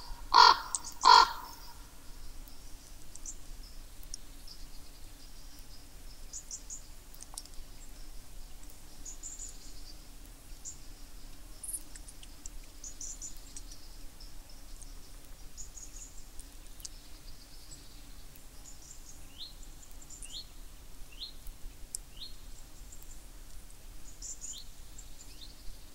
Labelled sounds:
Northern Raven (Corvus corax)
- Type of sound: call